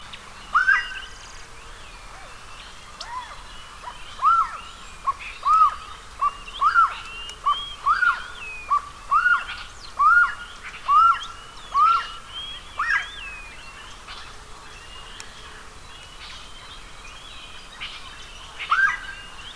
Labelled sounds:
Elegant Quail (Callipepla douglasii)
- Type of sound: song
- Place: Cerro de San Juan, Nayarit 1000 -, Mexico
- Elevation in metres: 1500
- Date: 2002-04-06 09:00